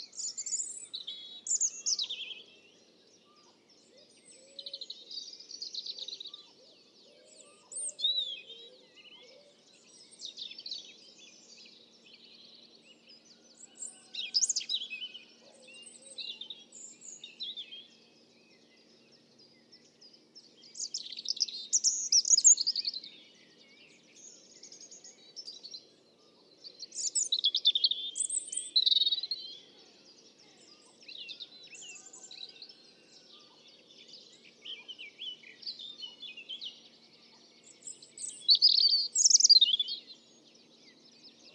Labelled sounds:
European Robin (Erithacus rubecula)
- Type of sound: song